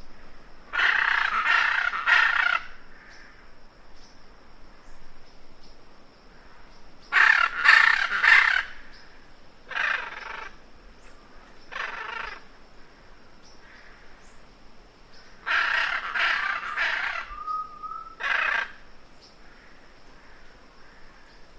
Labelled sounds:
Hyacinth Macaw (Anodorhynchus hyacinthinus)
- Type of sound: call